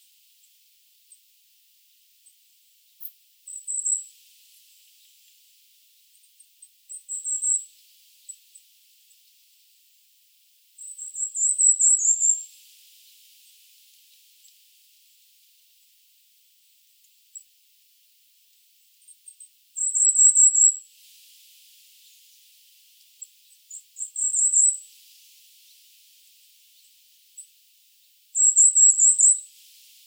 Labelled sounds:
Goldcrest (Regulus regulus)
- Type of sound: call